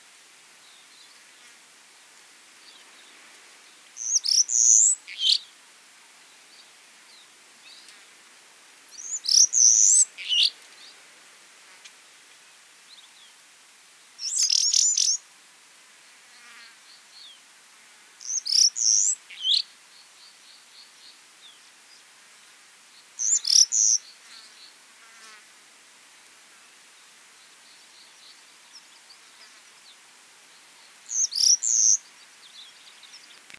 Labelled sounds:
Fiscal Flycatcher (Melaenornis silens)
- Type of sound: song